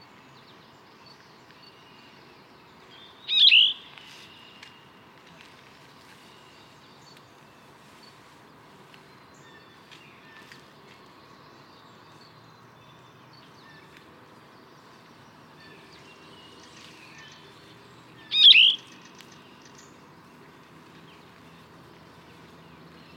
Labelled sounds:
Yellow-throated Vireo (Vireo flavifrons)
- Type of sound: song
- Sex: male
- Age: adult
- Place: Mine Falls, Nashua, Hillsborough County, New Hampshire, United States
- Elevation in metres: 50
- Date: 2021-05-08 07:00